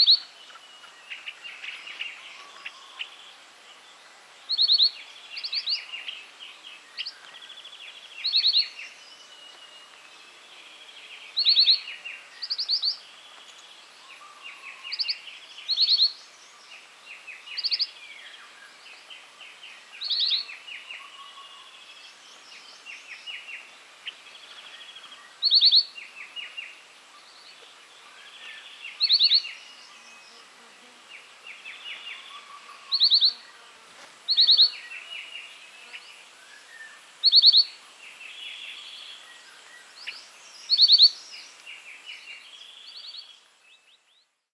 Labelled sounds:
Grey-chinned Minivet (Pericrocotus solaris)
- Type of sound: song